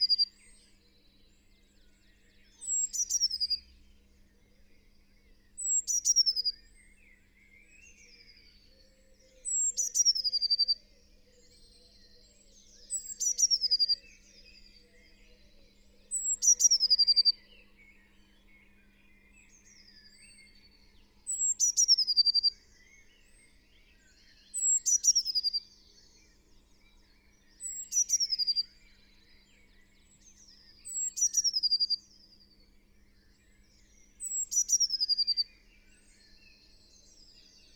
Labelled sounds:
Eurasian Blue Tit (Cyanistes caeruleus)
- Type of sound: song